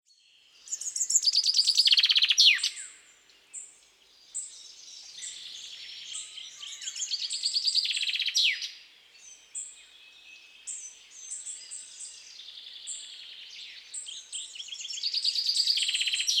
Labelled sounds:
Common Chaffinch (Fringilla coelebs)
- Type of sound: song
- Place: Velyki Berehy, Berehivs'kyi district, Zakarpattia Oblast, Ukraine
- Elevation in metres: 130
- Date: 2023-04-28 10:15